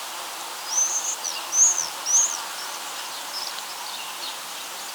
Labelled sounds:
Common Swift (Apus apus)
- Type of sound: flight call
- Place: Cap Leucate, Leucate, Langeudoc-Rousillon, France
- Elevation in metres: 40
- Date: 2018-05-19 06:30